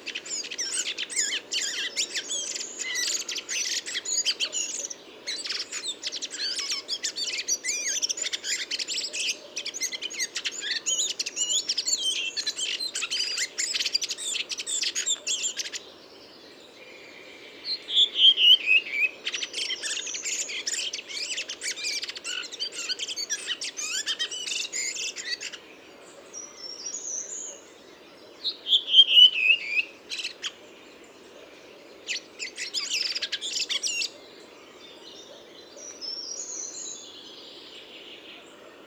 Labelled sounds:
Redwing (Turdus iliacus)
- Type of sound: song